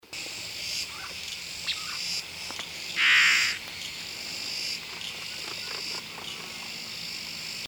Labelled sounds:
Rufous-winged Antshrike (Thamnophilus torquatus)
- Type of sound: call
- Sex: male
- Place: Chapada dos Guimarães. Road to Água Fria., Brazil
- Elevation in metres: 380
- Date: 2000-08-31 06:22